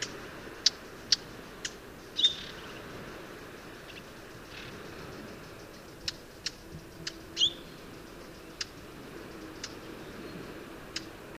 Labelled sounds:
Eurasian Blackcap (Sylvia atricapilla)
- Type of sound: call